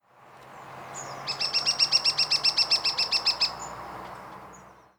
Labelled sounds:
Lesser Spotted Woodpecker (Dryobates minor)
- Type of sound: song
- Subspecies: ledouci
- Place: Centre de Camping, Ain Soltane, Ghardimaou, Gouvernorat de Jendouba, Tunisia
- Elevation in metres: 750
- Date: 2015-11-13 07:05